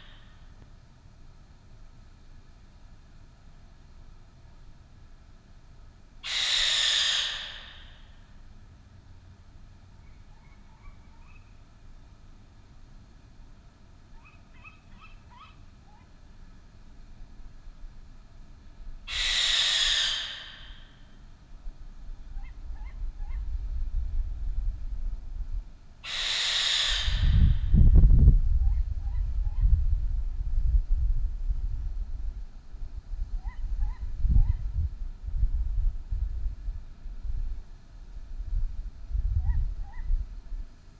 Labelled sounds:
Western Barn Owl (Tyto alba)
- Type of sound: call